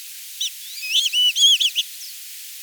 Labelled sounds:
Black-bellied Whistling Duck (Dendrocygna autumnalis)
- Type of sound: flight call
- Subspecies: fulgens
- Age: adult
- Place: Topolobampo, Ahome, Sinaloa, Mexico
- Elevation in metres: 40
- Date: 2020-06-03 07:00